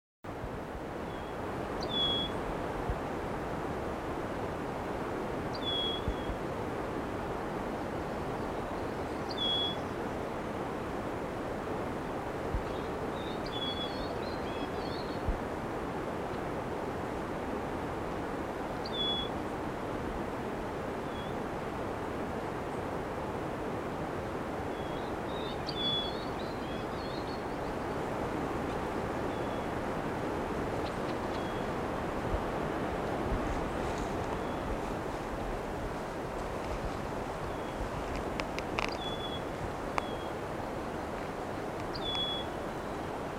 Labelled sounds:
Chestnut-breasted Chlorophonia (Chlorophonia pyrrhophrys)
- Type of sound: call
- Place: El Bosque, Reserva Zona Alta Rio Quindio, Quindio, Colombia
- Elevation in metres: 3100
- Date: 1998-11-19 08:24